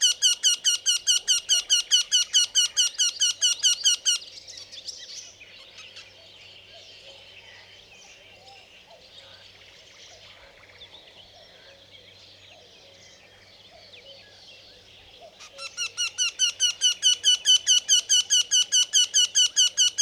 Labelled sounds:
Eurasian Wryneck (Jynx torquilla)
- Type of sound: song